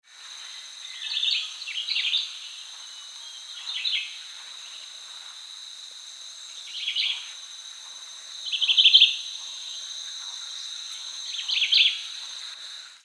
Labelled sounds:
Red-faced Woodland Warbler (Phylloscopus laetus)
- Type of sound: song
- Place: Echuya Central Forest Reserve, Kabale, Western Region, Uganda
- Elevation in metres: 2400
- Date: 2015-02-25 07:50